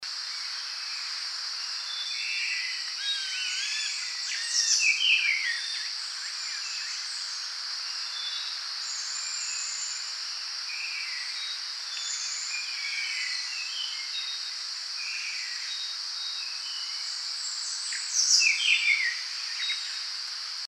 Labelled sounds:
Mangrove Blue Flycatcher (Cyornis rufigastra)
- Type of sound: song
- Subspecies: philippinensis
- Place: Nug-As Forest, Alcoy, Cebu, Central Visayas, Philippines
- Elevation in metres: 750
- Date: 2020-03-03 07:44